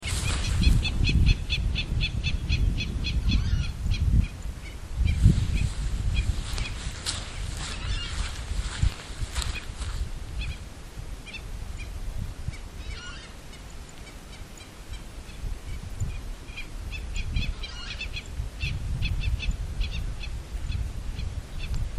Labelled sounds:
White-backed Stilt (Himantopus melanurus)
- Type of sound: flight call
- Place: Banhado do Maçarico region, Rio Grande, Rio Grande do Sul, Brazil
- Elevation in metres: 4
- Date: 2012-06-20 13:00
- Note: Pair in marsh in grassland-wetland mosaic